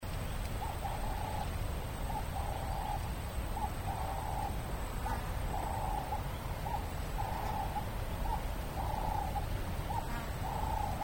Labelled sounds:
Ring-necked Dove (Streptopelia capicola)
- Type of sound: call
- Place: South Luangwa National Park, Zambia
- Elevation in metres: 510
- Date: 2007-10-12